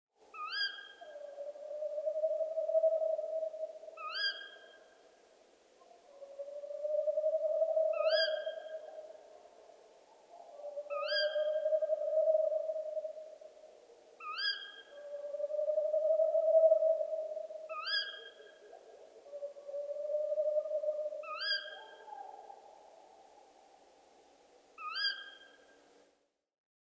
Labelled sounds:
Tawny Owl (Strix aluco)
- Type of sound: call
- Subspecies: aluco
- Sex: female, male
- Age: adult
- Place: Gmina Leoncin (near Leoncin), nowodworski, mazowieckie, Poland
- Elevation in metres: 70
- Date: 2021-03-09 00:00
- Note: Call of male similar to Boreal Owl